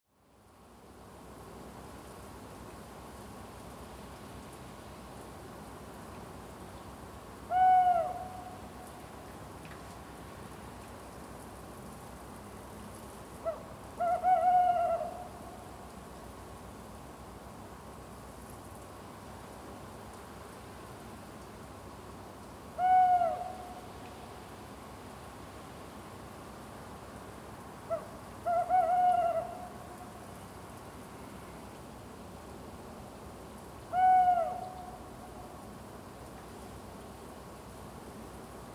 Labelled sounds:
Tawny Owl (Strix aluco)
- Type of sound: call
- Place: Foz do Douro (near Porto), Porto District, Porto, Portugal
- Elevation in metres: 60
- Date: 2019-03-31 03:00
- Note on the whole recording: Woke up at around 3am to this lovely sound. Have no idea what it is, but it sounded like it was at around 60 to 70 meters (230ft) away from my window. I live in an urban green area surrounded by apartment buildings, and this fellow was in that area, give or take a few meters. (check map location) I used a Low-Cut filter to shave off a bit up to 40Hz (HVAC rumble from adjacent building), and reduced some of the intervals between calls. One thing I've noticed when editing the recording, is that the calls had a 14 to 15 second, and a 4 or 5 second interval: One interval 4-5 seconds, the next one was 14-15. Then 4-5 again, and so forth